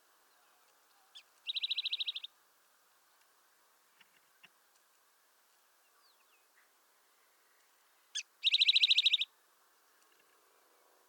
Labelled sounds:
Canyon Towhee (Melozone fusca)
- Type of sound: song